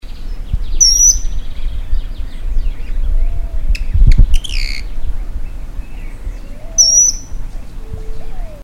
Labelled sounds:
Ochre-lored Flatbill (Tolmomyias flaviventris)
- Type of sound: call
- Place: Albania (Guajira), Colombia
- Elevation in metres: 400
- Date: 2005-07-12 08:00